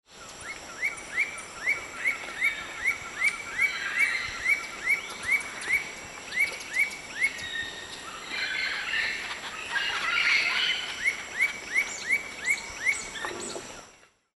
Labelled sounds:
Black-breasted Puffbird (Notharchus pectoralis)
- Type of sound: song
- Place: Humedal de Yalare, south of San Lorenzo, Esmeraldas, Ecuador
- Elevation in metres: 30
- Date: 2008-04-17 08:00